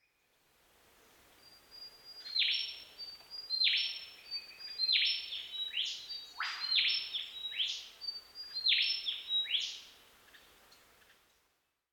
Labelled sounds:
Pilotbird (Pycnoptilus floccosus)
- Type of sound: duet, song
- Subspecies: sandlandi
- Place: Barren Grounds, New South Wales, Australia
- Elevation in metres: 600
- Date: 2014-09-26 08:00